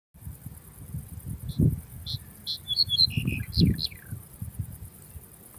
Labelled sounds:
Black-headed Bunting (Emberiza melanocephala)
- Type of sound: song
- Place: Arrondissement de Saint-Jean-de-Maurienne (near Val-Cenis), Savoie, Auvergne-Rhône-Alpes, France
- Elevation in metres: 1300
- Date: 2022-06-25 11:30